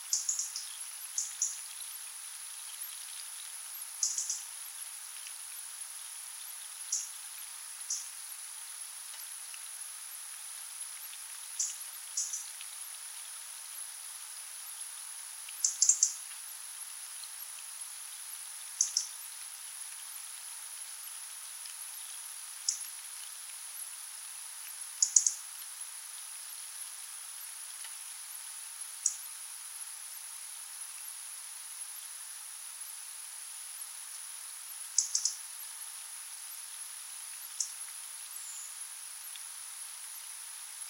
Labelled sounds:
European Robin (Erithacus rubecula)